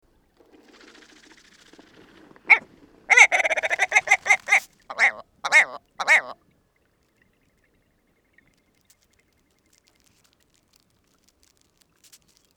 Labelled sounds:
Willow Ptarmigan (Lagopus lagopus)
- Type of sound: call, song
- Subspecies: alascensis
- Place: Derby Creek, Council Road, Nome Census Area, Alaska, United States
- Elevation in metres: 10
- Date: 2013-05-24 23:50
- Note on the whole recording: natural vocalization; song in display flight and calls from the ground from a male bird along a road through tundra with isolated willows. During the song flight the bird would give the first series of calls while in flight, and then the terminal, double-parted notes upon landing. In the accelerating nasal call series the bird would stretch its neck out while calling